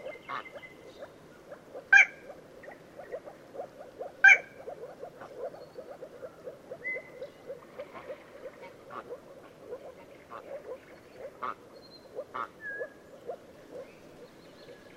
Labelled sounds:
Little Crake (Zapornia parva)
- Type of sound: song